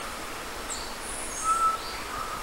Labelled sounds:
Solitary Tinamou (Tinamus solitarius)
- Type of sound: song
- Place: Intervales National Park, Sao Paulo, Brazil
- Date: 2004-08-06 08:00
- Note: ID certainty 90%. (Archiv. tape 331 side B track 37 seq. B)